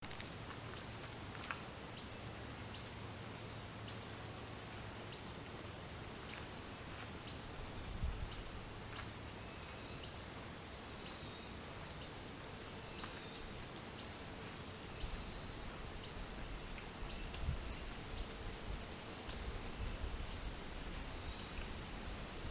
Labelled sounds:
Mexican Violetear (Colibri thalassinus)
- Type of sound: song
- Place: Finca El Pilar, San Cristobal El Bajo, Sacatepequez, Guatemala
- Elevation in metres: 1700
- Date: 2017-11-04 10:00